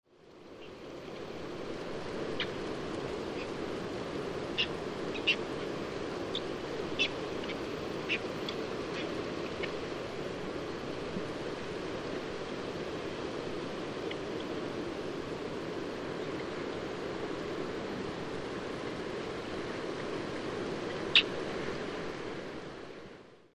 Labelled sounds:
White-tailed Tropicbird (Phaethon lepturus)
- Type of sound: call
- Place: Mount Maungapu, Aitutaki, Cook Islands, New Zealand
- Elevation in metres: 80
- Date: 2012-07-25 12:30
- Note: Same birds as XC 110887. Group of 4 birds soaring about 60m high over breeding colony interacting. Recording equipment: Telinga Pro 7 Stereo Dat Mic, Sound Devices 702